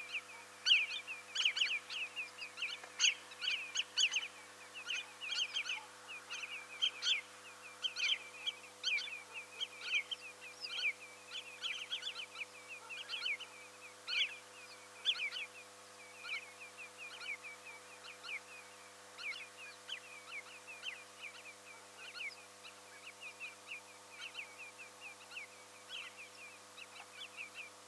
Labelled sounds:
Marsh Sandpiper (Tringa stagnatilis)
- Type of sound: nocturnal flight call